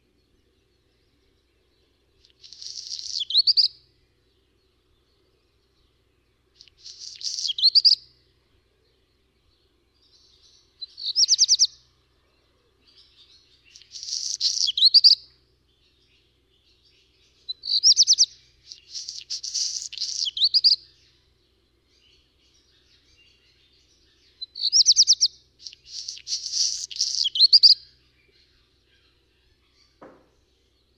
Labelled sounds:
Black Redstart (Phoenicurus ochruros)
- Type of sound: song